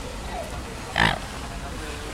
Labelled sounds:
Mute Swan (Cygnus olor)
- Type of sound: call
- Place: Parque Campo Grande (near Valladolid), Valladolid, Castilla y León, Spain
- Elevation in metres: 700
- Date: 2023-10-14 11:00